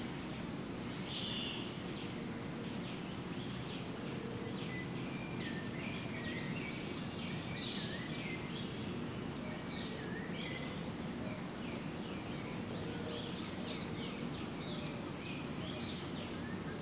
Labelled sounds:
Sooty Grassquit (Asemospiza fuliginosa)
- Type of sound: song
- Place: Parque Estadual Lago Azul, Campo Mourão, Paraná, Brazil
- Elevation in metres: 650
- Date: 2022-12-07 06:00